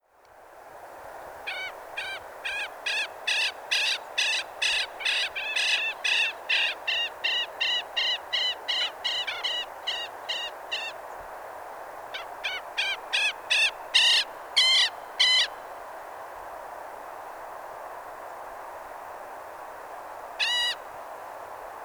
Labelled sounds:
Southern Lapwing (Vanellus chilensis)
- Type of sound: alarm call
- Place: Termas del Flaco, Colchagua, VI Región, Chile
- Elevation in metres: 1700
- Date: 2017-01-15 09:00